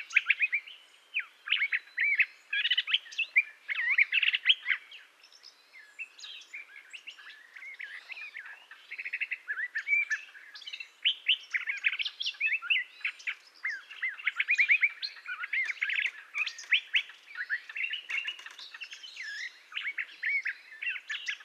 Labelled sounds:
Curve-billed Thrasher (Toxostoma curvirostre)
- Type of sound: song